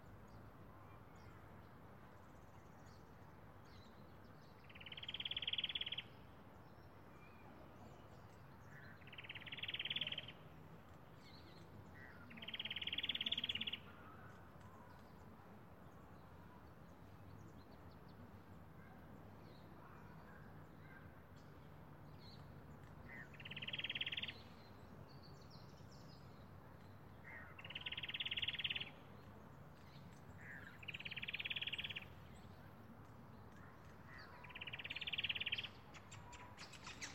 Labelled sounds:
Grey-capped Warbler (Eminia lepida)
- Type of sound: call